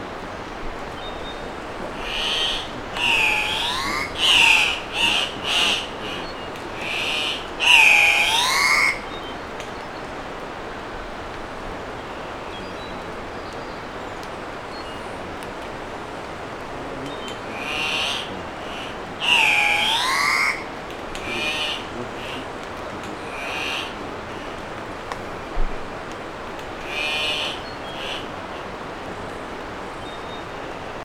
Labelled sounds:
Andean Cock-of-the-rock (Rupicola peruvianus)
- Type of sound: lekking